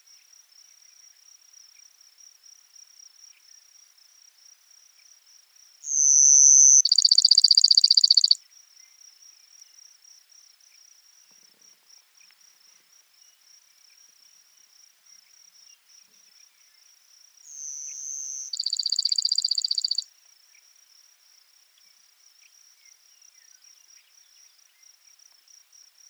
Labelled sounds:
Brewer's Sparrow (Spizella breweri)
- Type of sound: song